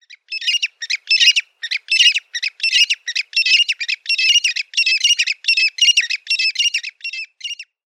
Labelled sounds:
Orange River Francolin (Scleroptila gutturalis)
- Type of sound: call
- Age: adult
- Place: City of Matlosana (near Hartbeesfontein), Southern DC, North West, South Africa
- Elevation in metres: 1500
- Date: 2021-06-25 09:00
- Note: Two birds calling from fallow lands